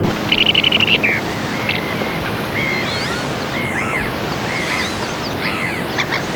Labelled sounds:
Long-billed Dowitcher (Limnodromus scolopaceus)
- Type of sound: call
- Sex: male
- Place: Philipsdam, Bruinisse, Schouwen-Duiveland, Zeeland, Netherlands
- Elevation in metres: 0
- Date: 1994-05-07
- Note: Male's courtship call, just before pairing with a Redshank Tringa totanus. Same bird as XC620090